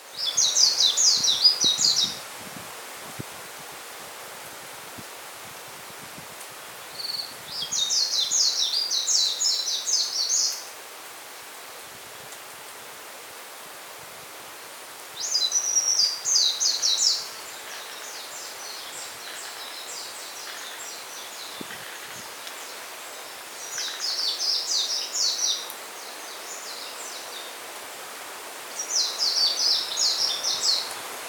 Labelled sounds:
Warbling White-eye (Zosterops japonicus)
- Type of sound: song
- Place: Shizen Kansatsu No Mori, Amami, Kagoshima, Japan
- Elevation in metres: 180
- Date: 2018-05-16 18:27